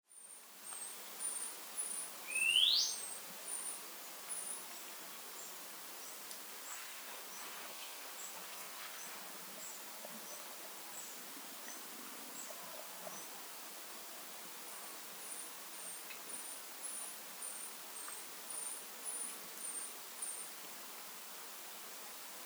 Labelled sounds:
Chestnut-capped Piha (Lipaugus weberi)
- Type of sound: song
- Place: RNA Arrierito Antioqueño, Anorí, Antioquia, Colombia
- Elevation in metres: 1800
- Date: 2017-01-22 10:43